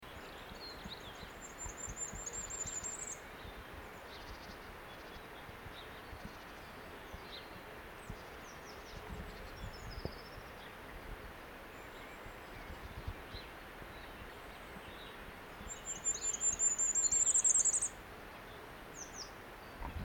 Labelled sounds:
Common Firecrest (Regulus ignicapilla)
- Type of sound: song
- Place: Sierra de Béjar (near Candelario), Salamanca, Castilla y León, Spain
- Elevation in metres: 1240
- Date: 2022-03-31 12:00